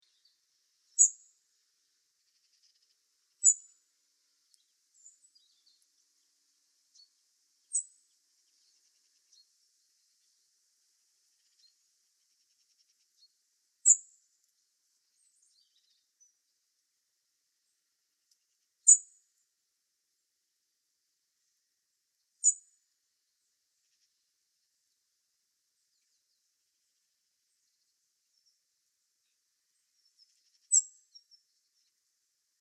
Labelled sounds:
Common Blackbird (Turdus merula)
- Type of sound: call
- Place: Heist, West-Vlaanderen, Belgium
- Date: 2007-11-04 09:10